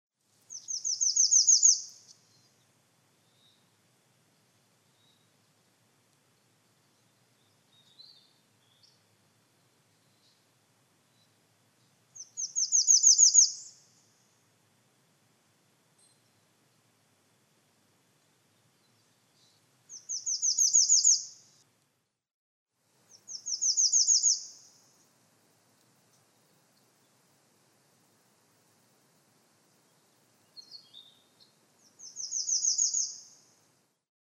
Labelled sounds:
American Redstart (Setophaga ruticilla)
- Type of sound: song
- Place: Carden Alvar, ON, Canada
- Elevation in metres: 50
- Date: 2008-05-25